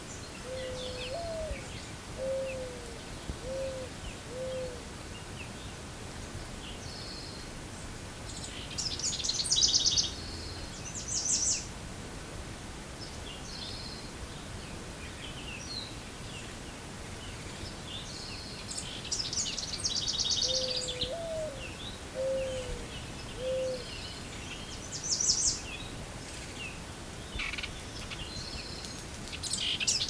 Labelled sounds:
Mourning Dove (Zenaida macroura)
- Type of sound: song
- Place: Sandy Hook, Monmouth Co., NJ, United States
- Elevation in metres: 0
- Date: 2020-07-09 08:00